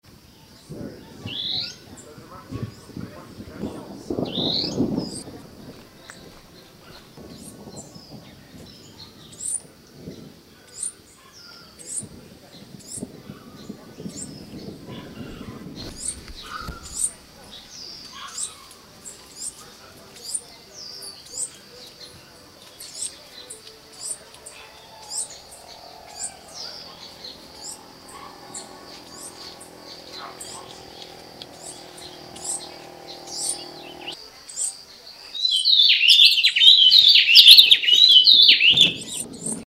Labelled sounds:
Rufous-breasted Wren (Pheugopedius rutilus)
- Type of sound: call
- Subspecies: hyperythrus
- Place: Costa Rica Estación Biológica Las Cruces, San Vito de Coto Brus, Puntarenas, Costa Rica
- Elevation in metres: 1200
- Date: 2012-07-05